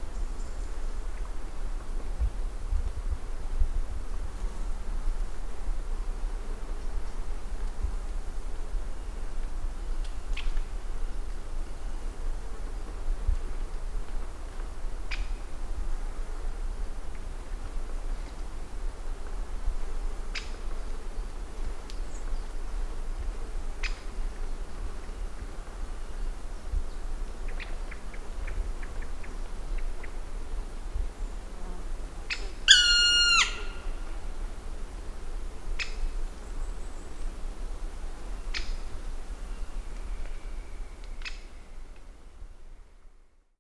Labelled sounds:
Black Woodpecker (Dryocopus martius)